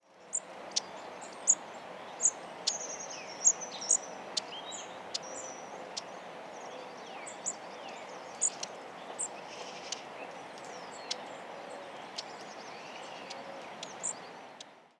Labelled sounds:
Long-tailed Tit (Aegithalos caudatus)
- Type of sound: call
- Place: Lescure-d'Albigeois, Tarn, Occitanie, France
- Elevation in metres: 160
- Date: 2020-02-13 13:25